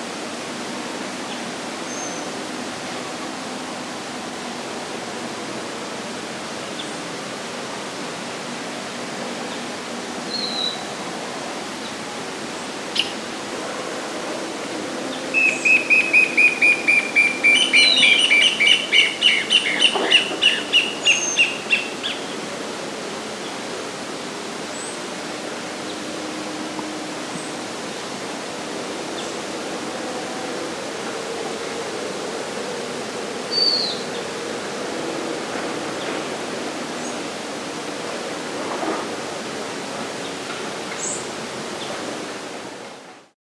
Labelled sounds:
Plumbeous-backed Thrush (Turdus reevei)
- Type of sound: call